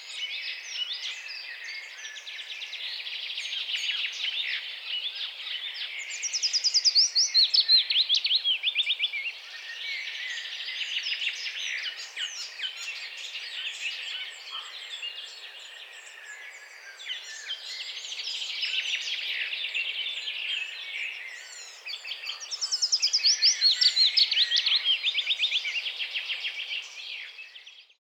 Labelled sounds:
Willow Warbler (Phylloscopus trochilus)
- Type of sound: song